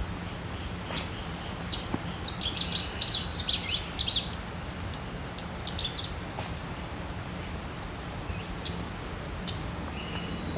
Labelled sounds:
Canada Warbler (Cardellina canadensis)